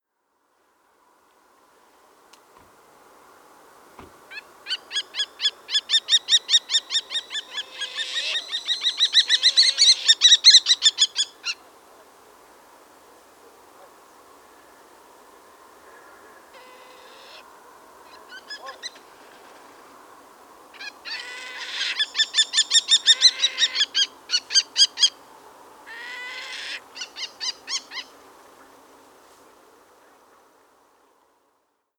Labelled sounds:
Short-eared Owl (Asio flammeus)
- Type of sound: alarm call, flight call
- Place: Fontanellato, Parma, Emilia-Romagna, Italy
- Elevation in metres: 40
- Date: 2013-01-05 17:00
- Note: Interaction Short-eared Owl & Common Kestrel